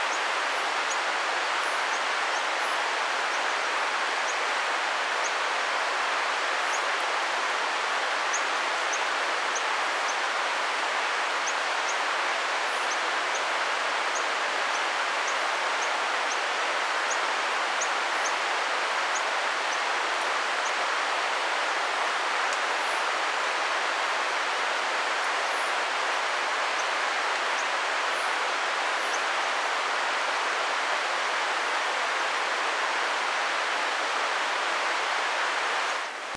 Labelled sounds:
Rufous-tailed Tyrant (Knipolegus poecilurus)
- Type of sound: call